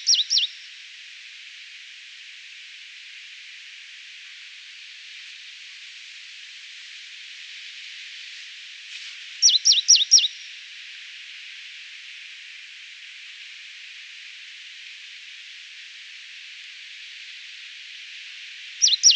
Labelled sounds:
Dusky Warbler (Phylloscopus fuscatus)
- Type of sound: song